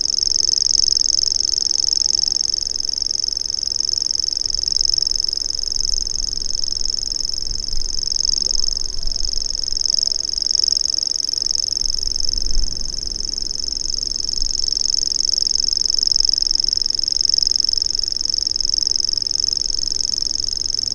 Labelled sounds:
Common Grasshopper Warbler (Locustella naevia)
- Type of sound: song